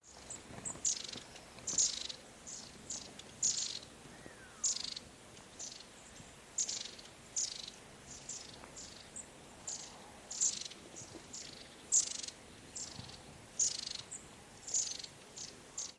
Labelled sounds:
Long-tailed Tit (Aegithalos caudatus)
- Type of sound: call
- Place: Saugų seniūnija, Šilutės rajono savivaldybė, Klaipėdos apskritis, Lithuania
- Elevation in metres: 20
- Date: 2016-10-13 18:00